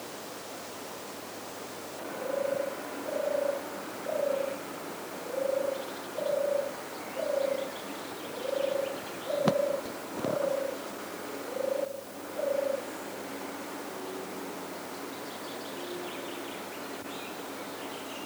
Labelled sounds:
European Turtle Dove (Streptopelia turtur)
- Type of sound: song
- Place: Bilthoven, De Bilt, Utrecht, Netherlands
- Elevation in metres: 10
- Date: 1982-07-12 21:00
- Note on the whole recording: Ridderoordse Bossen. Historical recording, now almost certainly extinct as breeding bird in Utrecht province